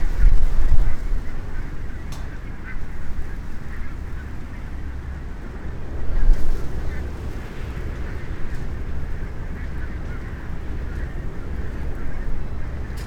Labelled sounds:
Barnacle Goose (Branta leucopsis)